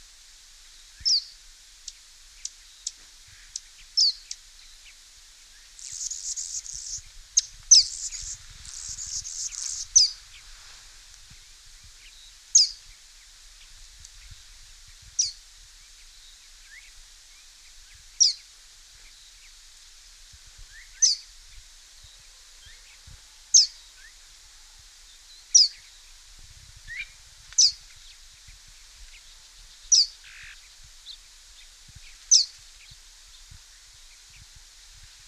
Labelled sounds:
Verdin (Auriparus flaviceps)
- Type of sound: call